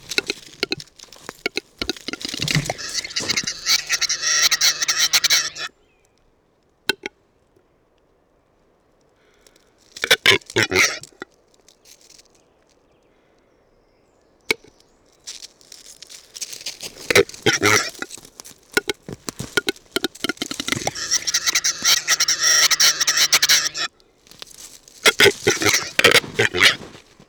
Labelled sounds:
Western Capercaillie (Tetrao urogallus)
- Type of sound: song, song of victory, successfully chasing rival
- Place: Grande-Rivière Château, Jura, Bourgogne-Franche-Comté, France
- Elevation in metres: 1100
- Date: 2021-04-14 06:30